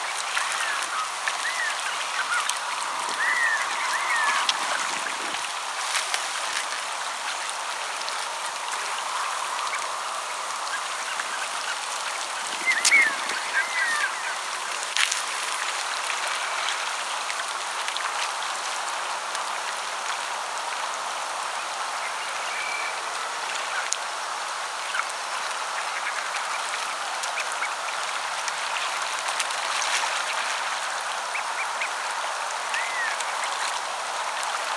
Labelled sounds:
Redhead (Aythya americana)
- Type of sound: call
- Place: Fort Collins, Larimer County, Colorado, United States
- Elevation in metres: 1500
- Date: 2018-02-17 17:30
- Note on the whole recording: Recording filtered and amplified. A flock of about 50 birds were actively feeding among other waterfowl near the shore of a small lake (Portner Reservoir) in a suburban park